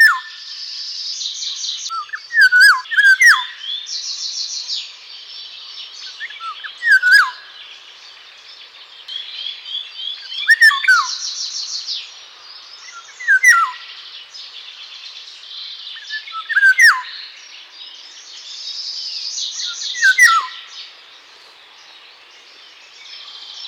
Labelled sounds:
Eurasian Golden Oriole (Oriolus oriolus)
- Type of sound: song